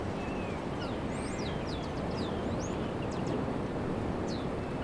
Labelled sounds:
Spotless Starling (Sturnus unicolor)
- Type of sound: call
- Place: Baix Camp (near Cambrils), Tarragona, Catalunya, Spain
- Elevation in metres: 0
- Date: 2021-01-09 09:00